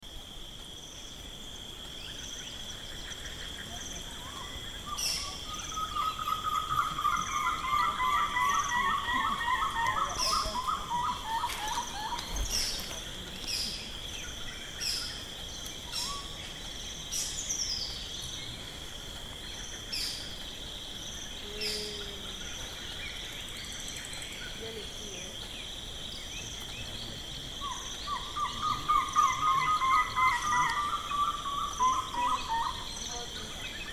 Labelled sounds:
Red-billed Dwarf Hornbill (Lophoceros camurus)
- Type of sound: song
- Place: Parc de la Mefou, Cameroon
- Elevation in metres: 650
- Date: 2012-04-28 12:30